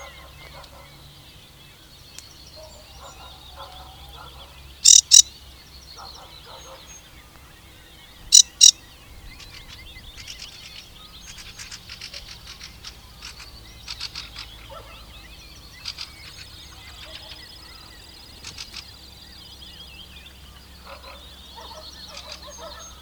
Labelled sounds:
Sedge Warbler (Acrocephalus schoenobaenus)